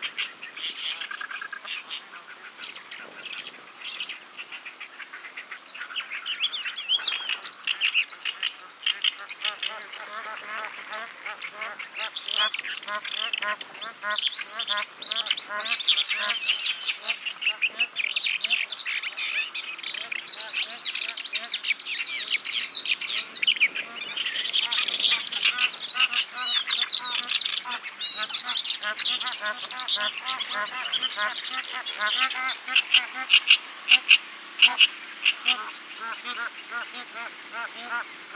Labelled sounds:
Paddyfield Warbler (Acrocephalus agricola)
- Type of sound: song